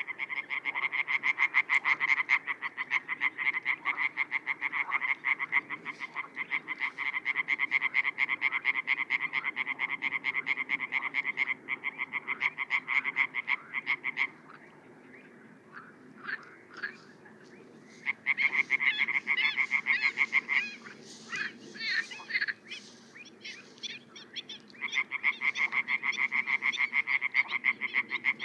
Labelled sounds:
Common Tree Frog (Hyla arborea)
- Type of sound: advertisement call